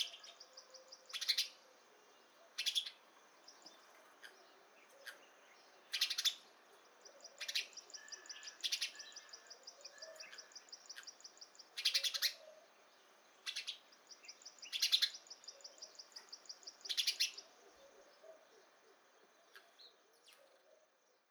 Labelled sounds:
House Sparrow (Passer domesticus)